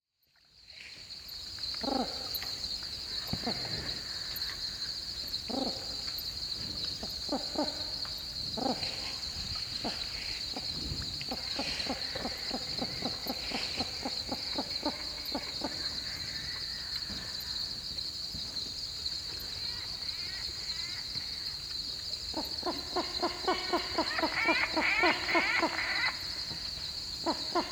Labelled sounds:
Raja Shelduck (Radjah radjah)
- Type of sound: call
- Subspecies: rufitergum
- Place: Twelve Mile Lagoon, Lakefield National Park, Queensland, Australia
- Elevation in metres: 50
- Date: 2018-09-04 03:00